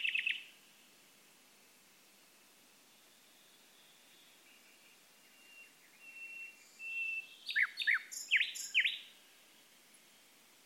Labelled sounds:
Common Nightingale (Luscinia megarhynchos)
- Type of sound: song